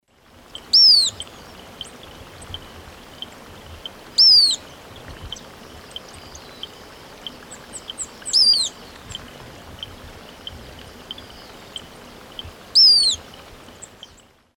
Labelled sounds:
Mouse-colored Thistletail (Asthenes griseomurina)
- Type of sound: call
- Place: Azuay: upper Gualaceo-Limón road, Ecuador
- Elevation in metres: 3300